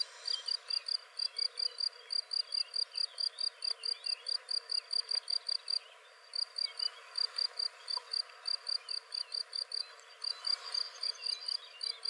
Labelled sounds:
Field Cricket (Gryllus campestris)
- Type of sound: song